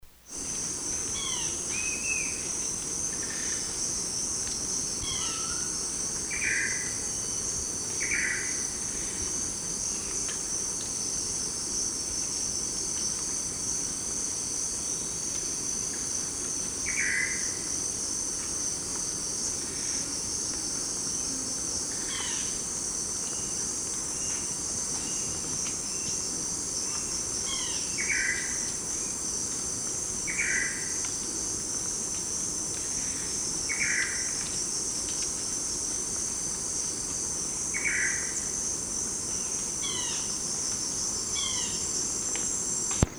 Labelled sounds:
Blue-backed Manakin (Chiroxiphia pareola)
- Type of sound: call
- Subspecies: regina
- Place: Reserva Extrativista Alto Juruá. Foz do Tejo, Brazil
- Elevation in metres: 220
- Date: 1999-09-30 11:08
- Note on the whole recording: Mato Grosso trail - terra firme forest - after playback - various different calls